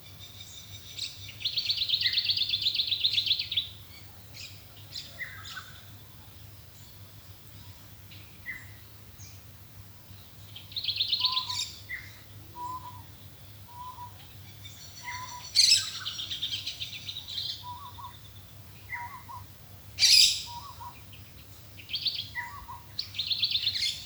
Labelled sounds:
White-winged Triller (Lalage tricolor)
- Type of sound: song
- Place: Leanyer, City of Darwin, Northern Territory, Australia
- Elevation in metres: 10
- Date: 2023-10-29 07:40